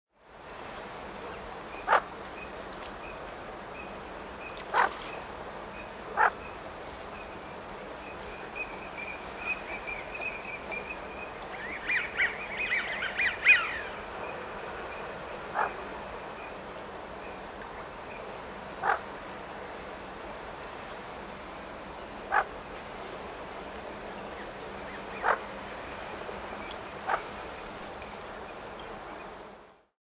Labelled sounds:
Bufflehead (Bucephala albeola)
- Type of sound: call
- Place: Arcata Marsh, Humboldt County, California, United States
- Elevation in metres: 10
- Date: 2017-01-28 14:00
- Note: lone bird, female or immature male